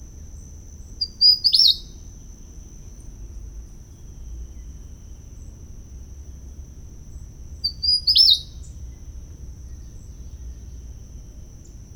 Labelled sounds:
Isthmian Wren (Cantorchilus elutus)
- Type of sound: song